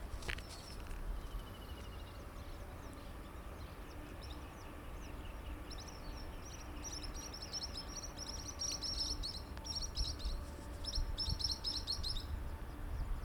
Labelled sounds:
Pied Kingfisher (Ceryle rudis)